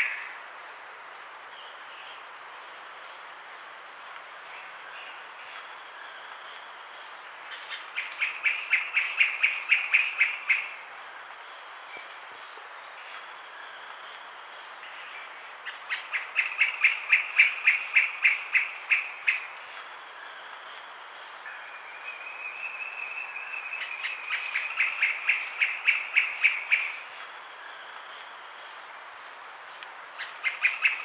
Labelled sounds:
White-collared Foliage-gleaner (Anabazenops fuscus)
- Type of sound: song